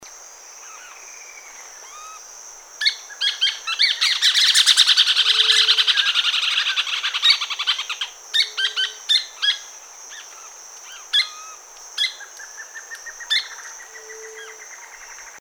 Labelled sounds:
Rusty-backed Spinetail (Cranioleuca vulpina)
- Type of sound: canto
- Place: Área 6 - Consultoria Terracal, Guadalupe-PI, Piauí, Brazil
- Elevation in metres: 155
- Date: 2015-03-19 08:50
- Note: remarks:3 indivíduos - mais espécies cantando ao fundo da gravação; habitat:Cerrado/Caatinga; recorder:Sony PCM-M10; microphone:Sennheiser ME-066; volume setting:5.; weather:Ensolarado